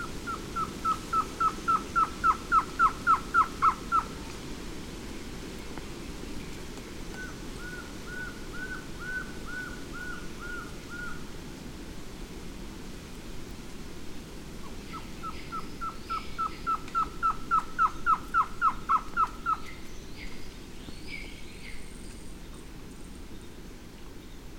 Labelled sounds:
Surucua Trogon (Trogon surrucura)
- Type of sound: song